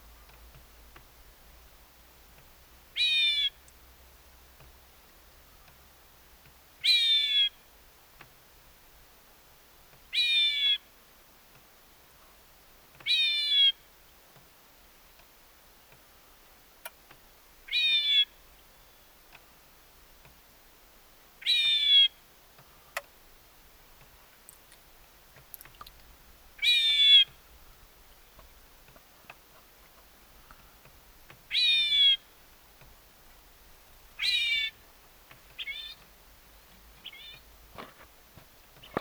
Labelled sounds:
Cape Longclaw (Macronyx capensis)
- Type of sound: call